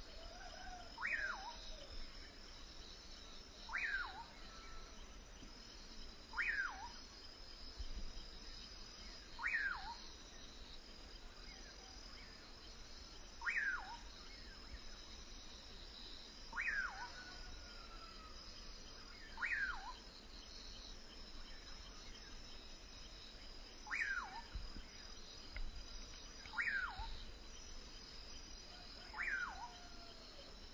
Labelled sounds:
Pauraque (Nyctidromus albicollis)